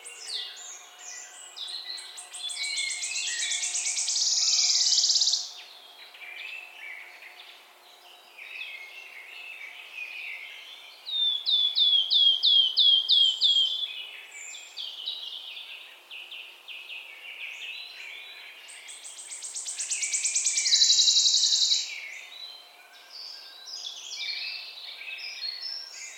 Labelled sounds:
Wood Warbler (Phylloscopus sibilatrix)
- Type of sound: song